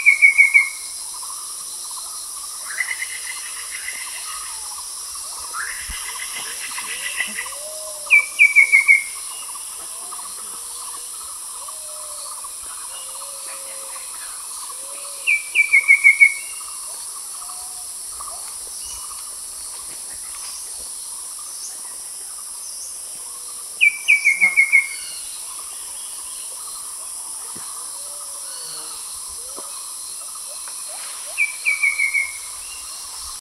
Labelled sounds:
Golden Babbler (Cyanoderma chrysaeum)
- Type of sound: song